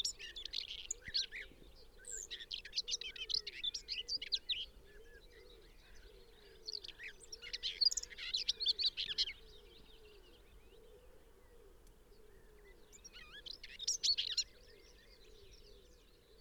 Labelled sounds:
Common Whitethroat (Curruca communis)